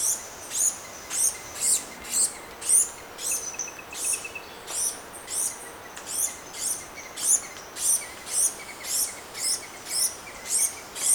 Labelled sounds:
Yellow-throated Bush Tanager (Chlorospingus flavigularis)
- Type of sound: call